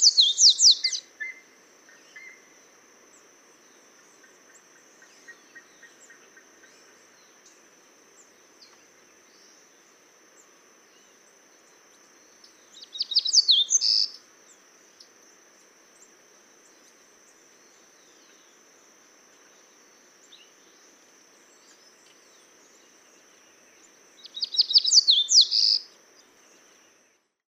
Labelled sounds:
Yellow-bellied Seedeater (Sporophila nigricollis)
- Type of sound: song